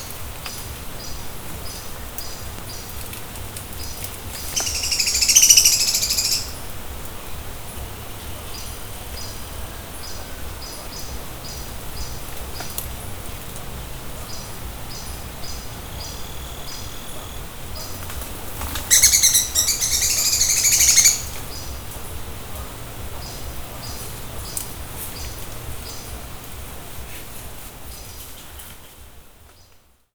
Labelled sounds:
Yellow-headed Manakin (Chloropipo flavicapilla)